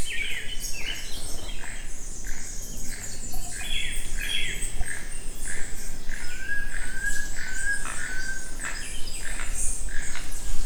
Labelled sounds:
Fasciated Antshrike (Cymbilaimus lineatus)
- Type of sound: song